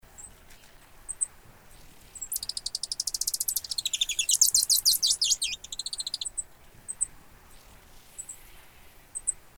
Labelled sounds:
Ecuadorian Hillstar (Oreotrochilus chimborazo)
- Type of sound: call
- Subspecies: jamesonii
- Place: Ecuador Hacienda Antisana, Border of Pichincha & Napo provinces, Ecuador
- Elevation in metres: 4000
- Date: 2011-03-05 13:00